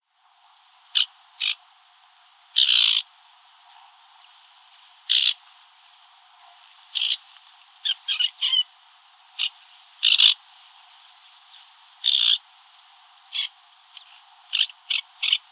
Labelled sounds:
Eurasian Reed Warbler (Acrocephalus scirpaceus)
- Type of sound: alarm call, call
- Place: Moetjen 1, Rehm-Flehde-Bargen, Dithmarschen, Schleswig-Holstein, Germany
- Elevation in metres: 0
- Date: 2013-07-20 20:55